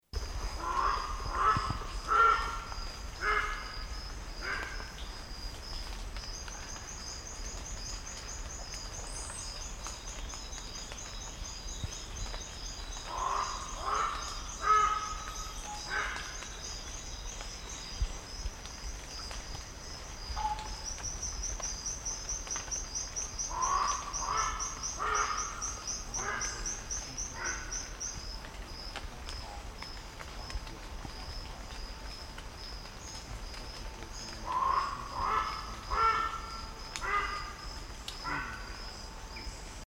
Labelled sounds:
Black-billed Brushturkey (Talegalla fuscirostris)
- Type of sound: song
- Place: Varirata National Park, Central Province, Papua New Guinea
- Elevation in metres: 750
- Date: 1996-08-19
- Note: Reference: NG6-7: 1:13:25-1:14:20